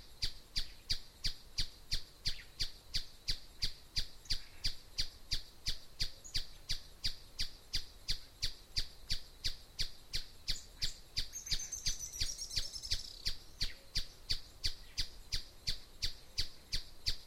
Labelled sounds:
Planalto Tapaculo (Scytalopus pachecoi)
- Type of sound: song